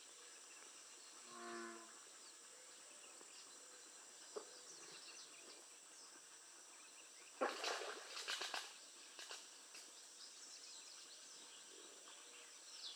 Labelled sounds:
American Yellow Warbler (Setophaga aestiva)
- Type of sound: song